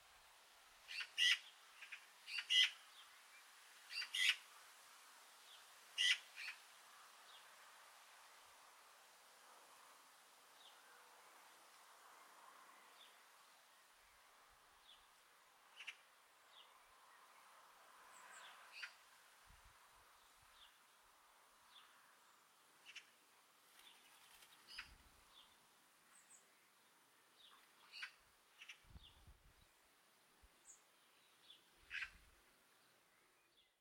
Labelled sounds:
Eurasian Magpie (Pica pica)
- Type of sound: call